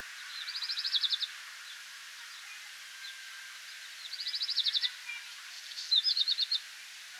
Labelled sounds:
Black Redstart (Phoenicurus ochruros)
- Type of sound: song
- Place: Berlin-Kreuzberg, Germany
- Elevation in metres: 40
- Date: 2023-06-05 12:46